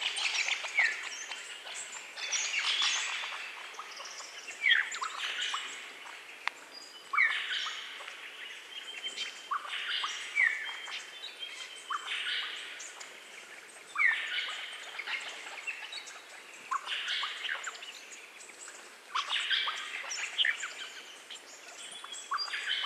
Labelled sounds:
Crimson Rosella (Platycercus elegans)
- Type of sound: call